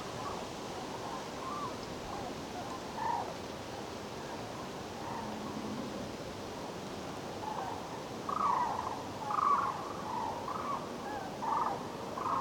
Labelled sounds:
Common Crane (Grus grus)